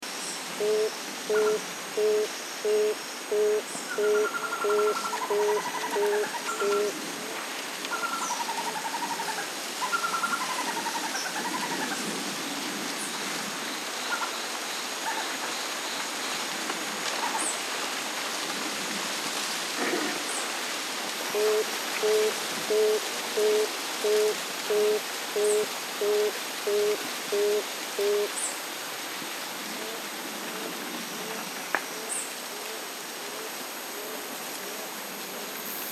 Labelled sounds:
Five-colored Barbet (Capito quinticolor)
- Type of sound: song
- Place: San Francisco, Esmeraldas, Ecuador
- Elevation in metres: 140
- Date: 2013-05-10 14:23
- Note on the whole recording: Male at close range in a tree about 6 m above me. Filtered (with gradual slope) below 300 Hz and above 12000 Hz. There is some wind noise in the first part of the cut. Another individual can be heard singing in the background. This is a very soft vocalization, so I didn't amplify it much